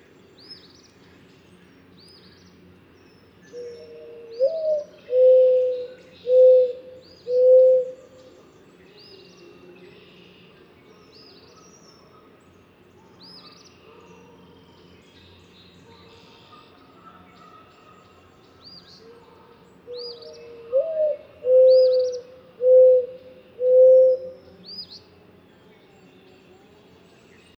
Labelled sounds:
Mourning Dove (Zenaida macroura)